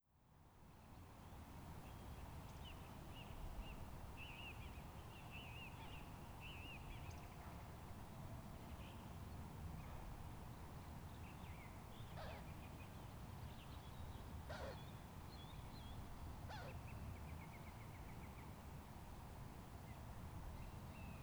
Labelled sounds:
Eurasian Woodcock (Scolopax rusticola)
- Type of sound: call, flight call, nocturnal flight call, song
- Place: Nenzing, Bludenz District, Vorarlberg, Austria
- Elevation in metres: 950
- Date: 2024-03-14 18:55
- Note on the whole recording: two birds flying over, flying together, male (song p.p.) and maybe female (rare call type), at least one bird probably landed (wing sound)